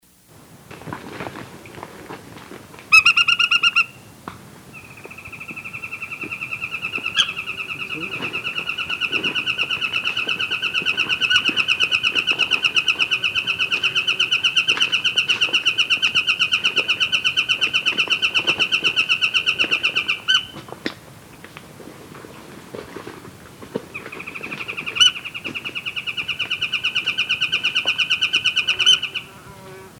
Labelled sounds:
Narino Tapaculo (Scytalopus vicinior)
- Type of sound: call, song
- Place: Santo Domingo: Chiriboga road at 1800-1900 m, Ecuador
- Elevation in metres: 1850
- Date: 1992-09-19 12:35